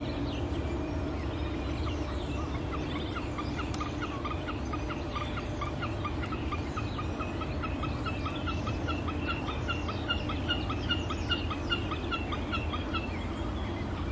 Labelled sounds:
Common Snipe (Gallinago gallinago)
- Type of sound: call
- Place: Oravska priehrada, Zubrohlavsky zaliv, Slovakia
- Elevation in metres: 601
- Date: 2017-06-12 21:30